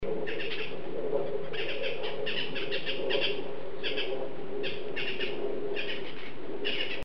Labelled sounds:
Colombian Mountain Grackle (Macroagelaius subalaris)
- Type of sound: song
- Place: Soata (Reserva de Aves para Amazilia castaneiventris y Macroagelaius), Colombia
- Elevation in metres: 2100
- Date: 2010-11-17 08:00